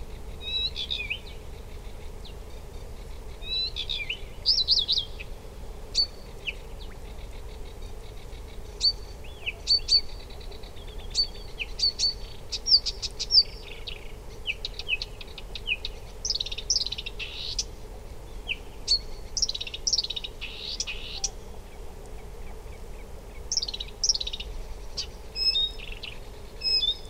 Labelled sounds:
Blyth's Reed Warbler (Acrocephalus dumetorum)